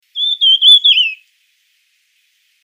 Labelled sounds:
Rusty-capped Fulvetta (Schoeniparus dubius)
- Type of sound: song
- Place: Ham Rong Botanical Gardens, Sa Pa, Vietnam
- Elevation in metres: 1600
- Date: 2010-03-26